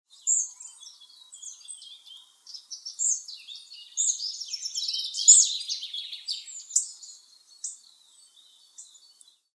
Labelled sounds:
Hawfinch (Coccothraustes coccothraustes)
- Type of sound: call, flight call
- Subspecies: coccothraustes
- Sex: male
- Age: adult
- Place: Trebišov, Košický kraj, Slovakia
- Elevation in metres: 110
- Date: 2019-04-15 14:00